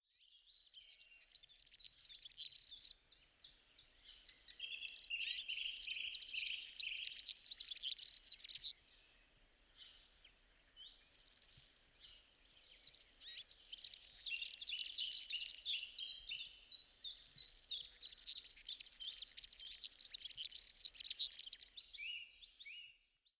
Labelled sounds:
European Serin (Serinus serinus)
- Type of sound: song
- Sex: male
- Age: adult
- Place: Gengenbach, Ortenaukreis, Baden-Württemberg, Germany
- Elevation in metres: 180
- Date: 2023-03-29 07:30